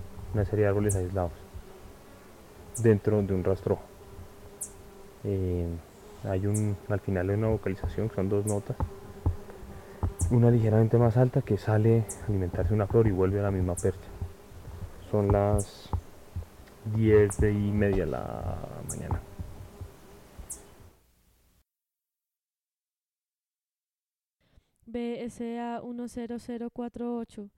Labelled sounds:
Buff-tailed Coronet (Boissonneaua flavescens)
- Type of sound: call